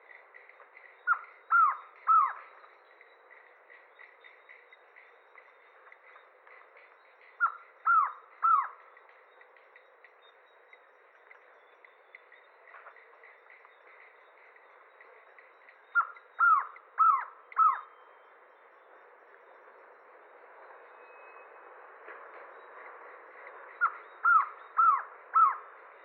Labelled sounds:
Hispaniolan Trogon (Priotelus roseigaster)
- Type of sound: song
- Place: Cachote, Barahona, Dominican Republic
- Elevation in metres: 1200
- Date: 2016-03-17 14:30